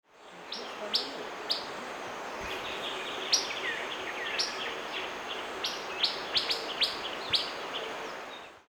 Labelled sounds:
Joyful Greenbul (Chlorocichla laetissima)
- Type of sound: call
- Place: Kabolet River, Kapcherop Forest, Cherengani Mountains, Kenya
- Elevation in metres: 2000
- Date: 2020-02-27 17:50